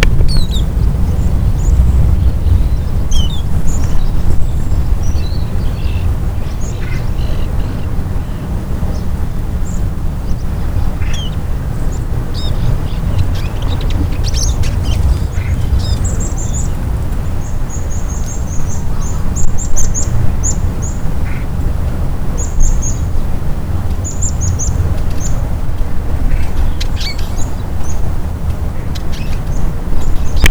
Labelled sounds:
Eurasian Siskin (Spinus spinus)
- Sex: female, male
- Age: adult
- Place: Bisceglie, Provincia di Barletta-Andria-Trani, Puglia, Italy
- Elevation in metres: 10
- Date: 2023-11-08 11:30
- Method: in the hand
- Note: Flock of about 15 birds feeding on bushes